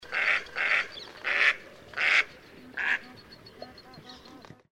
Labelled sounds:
Indian Spot-billed Duck (Anas poecilorhyncha)
- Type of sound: call
- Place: Keoladeo National Park, Bharatpur, Rajasthan, India
- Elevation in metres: 170
- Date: 2019-02-19 11:00
- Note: Calls of a couple in flight